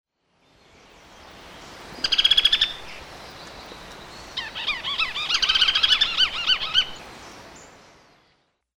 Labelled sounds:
Blackish-headed Spinetail (Synallaxis tithys)
- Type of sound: call, song
- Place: Loja: 'Reserva Jorupe' ca. 4 km E Macará, Ecuador
- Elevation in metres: 600
- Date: 1997-11-15
- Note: Moore et al. 2013: Bird Sounds of Ecuador DVD Song by one bird, call by another